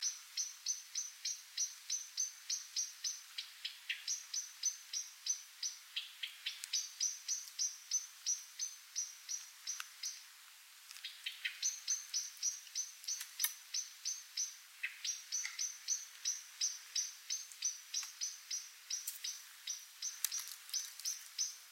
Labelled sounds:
Common Blackbird (Turdus merula)
- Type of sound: alarm call, call
- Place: Hochtaunuskreis (near Kronberg im Taunus), Darmstadt, Hessen, Germany
- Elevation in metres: 700
- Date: 2016-02-24 18:30